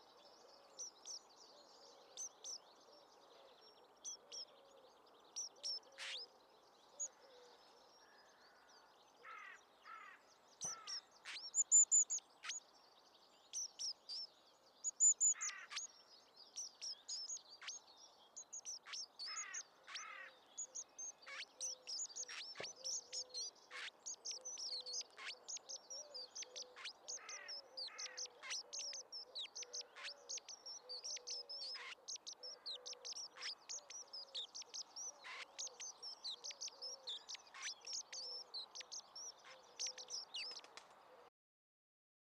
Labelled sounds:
Long-tailed Tit (Aegithalos caudatus)